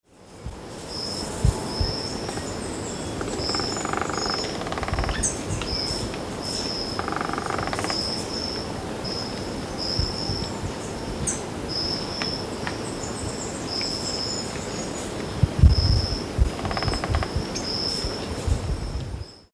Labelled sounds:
Yellow-vented Woodpecker (Veniliornis dignus)
- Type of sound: drum
- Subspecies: dignus
- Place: Carchi: Chilma, Ecuador
- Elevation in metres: 2155
- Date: 2002-02-06 11:05